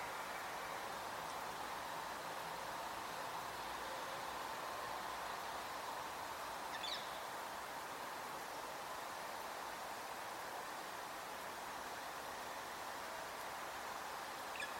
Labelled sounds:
Rose-ringed Parakeet (Psittacula krameri)